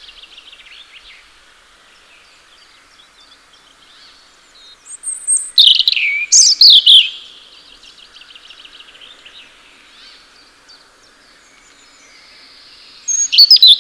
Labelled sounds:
European Robin (Erithacus rubecula)
- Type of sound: song